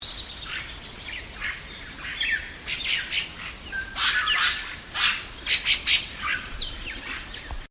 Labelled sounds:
Pale-breasted Thrush (Turdus leucomelas)
- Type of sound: call
- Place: Parque Provincial Cruce Caballero, San Pedro, Misiones, Argentina
- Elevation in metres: 650
- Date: 2016-11-26 09:00
- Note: Along trail through Araucaria forest about 12m away up in a tree. Calls in middle of recording are nearby Red-rumped Caciques. Amplified with Audacity